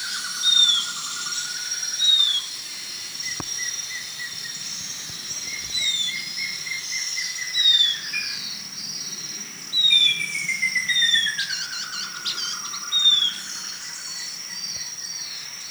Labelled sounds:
Unicolored Antwren (Myrmotherula unicolor)
- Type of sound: song